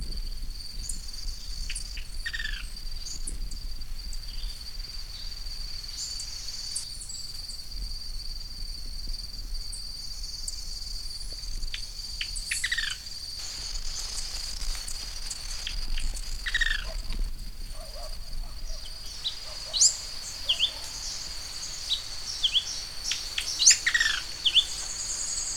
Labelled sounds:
Ruddy Tody-Flycatcher (Poecilotriccus russatus)
- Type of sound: song
- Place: Upper escalera, Bolivar, Venezuela
- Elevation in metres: 1000
- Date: 1994-10-22 06:30
- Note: ID certainty 100%. (Archiv. tape 13 side B track 31 seq. A)